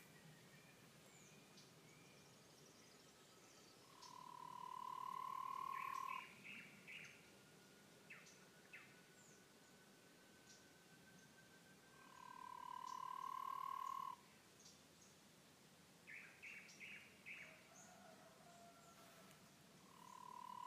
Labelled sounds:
White-breasted Tapaculo (Eleoscytalopus indigoticus)
- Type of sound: song